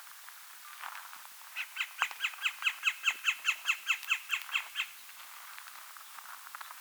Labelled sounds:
Gilded Flicker (Colaptes chrysoides)
- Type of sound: call
- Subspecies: tenebrosus
- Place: El Fuerte, Sinaloa, Mexico
- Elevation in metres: 130
- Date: 2019-08-18 11:00